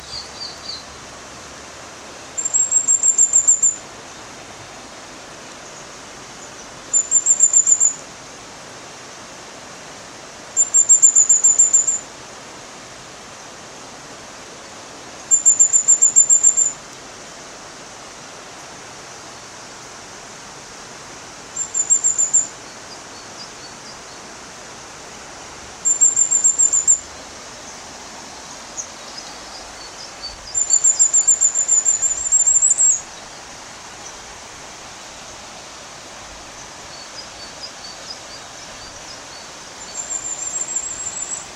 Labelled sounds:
Common Firecrest (Regulus ignicapilla)
- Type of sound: song
- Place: Parque Da Ponte (near Braga), Braga, Braga, Portugal
- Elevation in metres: 170
- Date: 2024-02-16 10:39
- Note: River sound